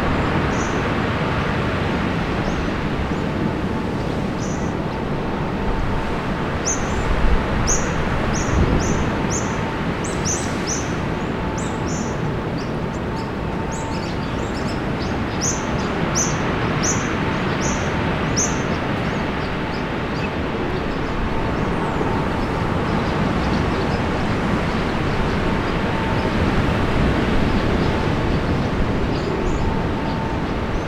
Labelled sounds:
European Rock Pipit (Anthus petrosus)
- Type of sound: call